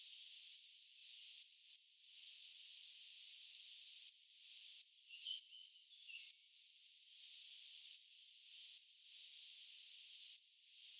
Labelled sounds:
European Robin (Erithacus rubecula)
- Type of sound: call